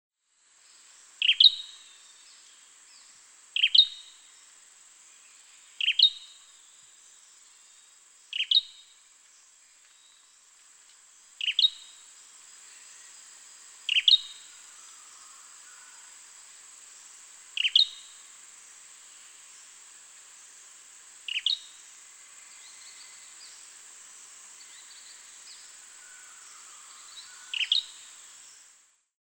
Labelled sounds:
Ashy Tailorbird (Orthotomus ruficeps)
- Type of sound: song
- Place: Deremakot forest reserve, Sabah, Borneo, Malaysia
- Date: 2017-02-09 11:00